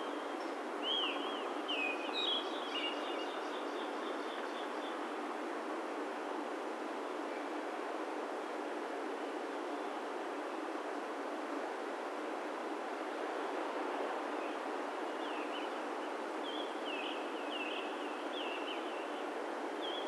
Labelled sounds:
Austral Thrush (Turdus falcklandii)